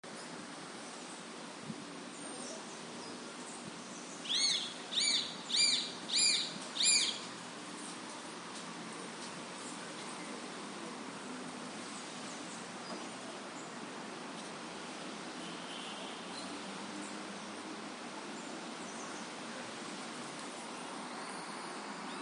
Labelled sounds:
Roadside Hawk (Rupornis magnirostris)
- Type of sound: song
- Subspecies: magnirostris
- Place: Residencias Ducal, boulevard Raul Leoni, urbanizacion Caurimare, municipio Baruta, Caracas, Miranda, Venezuela
- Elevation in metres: 855
- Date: 2019-10-04 14:35